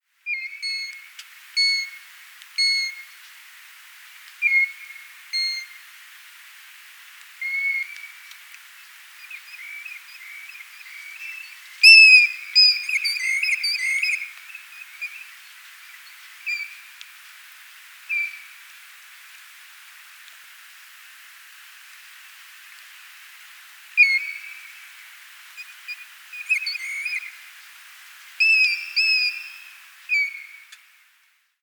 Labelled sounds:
European Golden Plover (Pluvialis apricaria)
- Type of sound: call, flight call, song
- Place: Järpen, Åre Municipality, Jämtlands län, Sweden
- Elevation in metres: 320
- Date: 2015-05-17 07:00